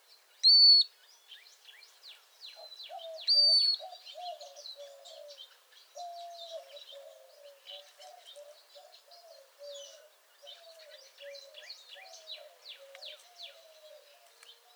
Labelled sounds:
Northern Beardless Tyrannulet (Camptostoma imberbe)